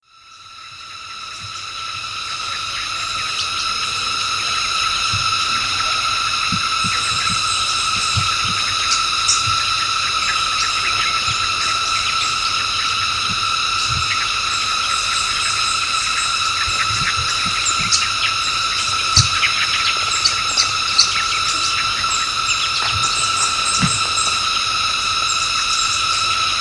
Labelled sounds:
Taiwan Thrush (Turdus niveiceps)
- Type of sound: alarm call, call, flight call
- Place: Anmashan, Taichung County, Taiwan
- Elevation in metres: 2400
- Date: 2017-10-01 08:00